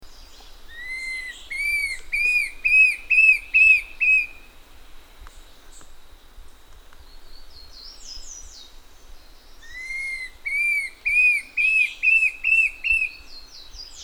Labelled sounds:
Tufted Antshrike (Mackenziaena severa)
- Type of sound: song
- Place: Guapiara, São Paulo, Brazil
- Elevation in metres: 850
- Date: 2018-10-30 07:30